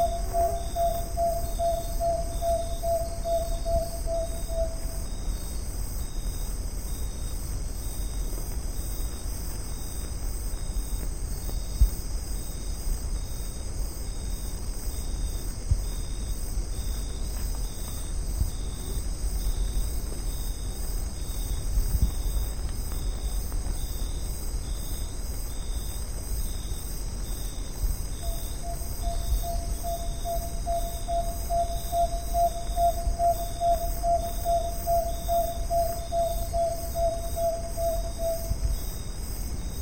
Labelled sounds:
Tawny-bellied Screech Owl (Megascops watsonii)
- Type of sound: song